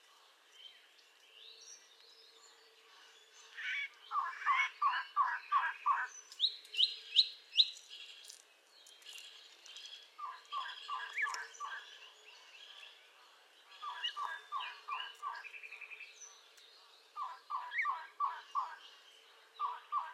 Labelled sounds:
Elegant Trogon (Trogon elegans)
- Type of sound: song